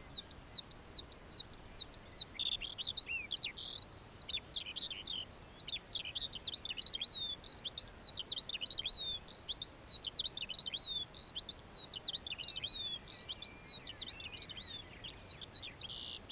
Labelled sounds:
Eurasian Skylark (Alauda arvensis)